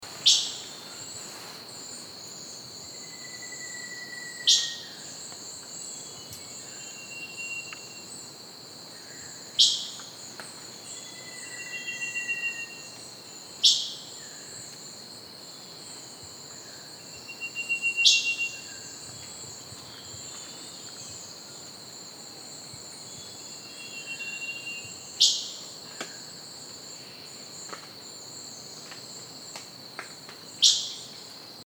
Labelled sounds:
Lesser Melampitta (Melampitta lugubris)
- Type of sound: call
- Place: Arfak Mountain Trek, near Mokwan Village, Irian Jaya Barat, Papua, Indonesia
- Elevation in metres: 1500
- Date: 2013-08-05 08:19
- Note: Our local guide Zeth Wonger (usually reliable) confirmed the Id of this call